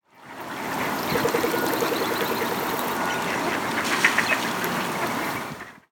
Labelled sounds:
Northern Shoveler (Spatula clypeata)
- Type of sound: landing on water, wing beats
- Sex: male
- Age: adult
- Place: S Cape May Meadows, Cape May Cty, New Jersey, United States
- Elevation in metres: 0
- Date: 2019-10-21 14:18
- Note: Landing on the water including wing flaps